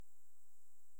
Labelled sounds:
Dark Bush-cricket (Pholidoptera griseoaptera)
- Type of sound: calling song
- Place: Vaals, Vijlen, Groenenweg, Netherlands
- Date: 2017-09-17 06:30